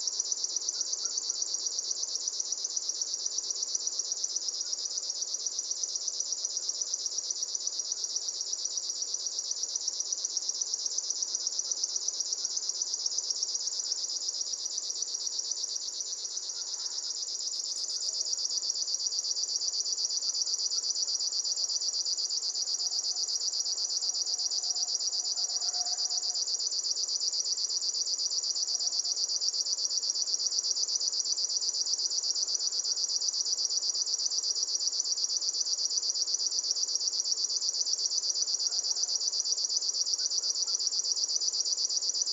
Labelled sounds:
River Warbler (Locustella fluviatilis)
- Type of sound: song